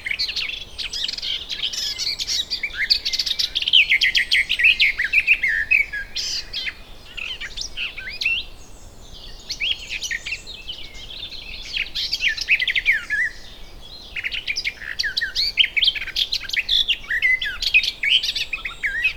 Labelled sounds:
Garden Warbler (Sylvia borin)
- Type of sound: song